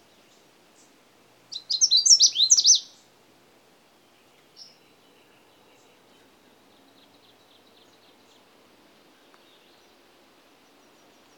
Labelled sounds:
Canada Warbler (Cardellina canadensis)